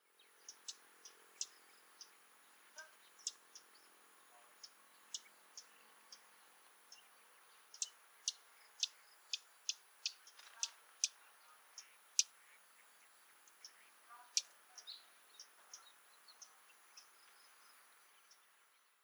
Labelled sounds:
Dusky Warbler (Phylloscopus fuscatus)
- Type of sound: call
- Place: That Luang lake & fields, Vientiane Prefecture, Laos
- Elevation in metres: 160
- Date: 2020-11-06 08:30